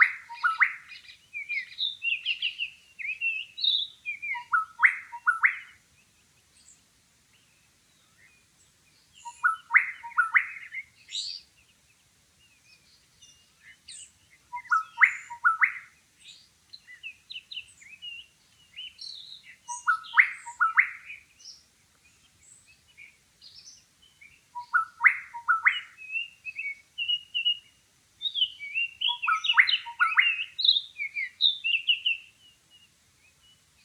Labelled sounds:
Gorgeous Bushshrike (Telophorus viridis)
- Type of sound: song